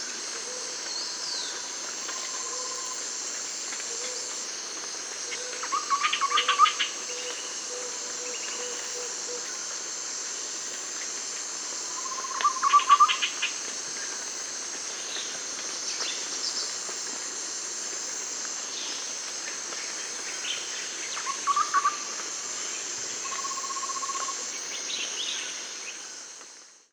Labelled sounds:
Bold-striped Tit-Babbler (Mixornis bornensis)
- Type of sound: song